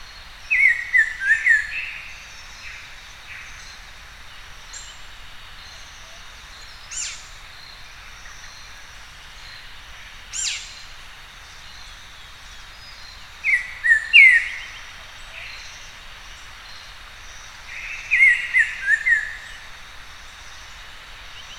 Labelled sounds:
Black-throated Grosbeak (Saltator fuliginosus)
- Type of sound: song